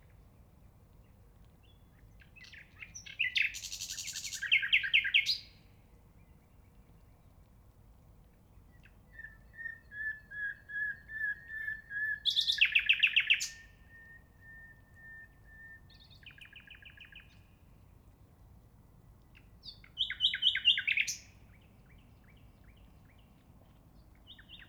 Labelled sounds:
Common Nightingale (Luscinia megarhynchos)